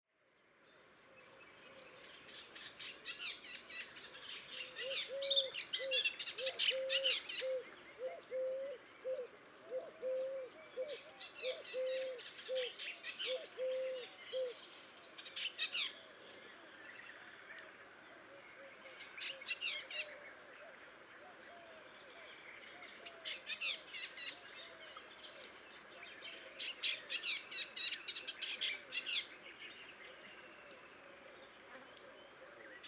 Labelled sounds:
Eastern Olivaceous Warbler (Iduna pallida)
- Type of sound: song
- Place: Dez Protected Area, Iran
- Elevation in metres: 40
- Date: 2017-04-13 17:39